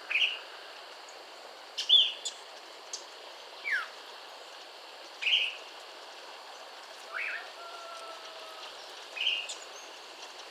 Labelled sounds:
Blue Mockingbird (Melanotis caerulescens)